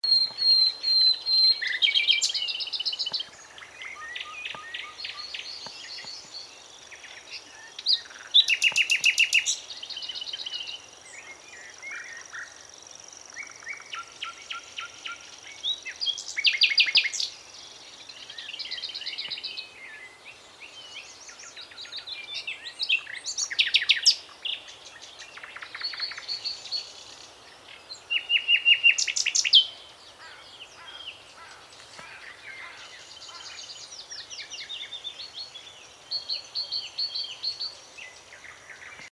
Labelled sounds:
Common Nightingale (Luscinia megarhynchos)
- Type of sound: song
- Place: Way N of "Schwedter Querfahrt" from Lock to Oder, Germany
- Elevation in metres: 0
- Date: 2021-05-16 14:01